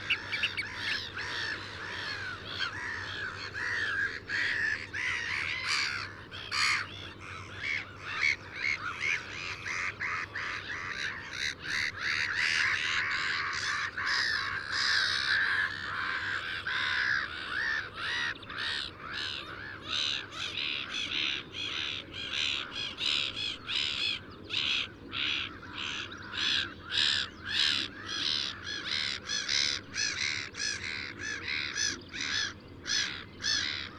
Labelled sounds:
Eurasian Oystercatcher (Haematopus ostralegus)